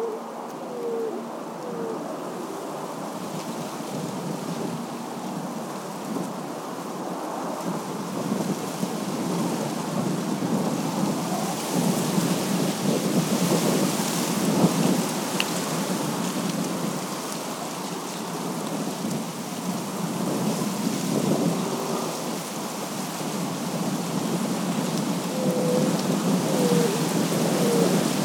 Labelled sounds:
Lesser Roadrunner (Geococcyx velox)
- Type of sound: song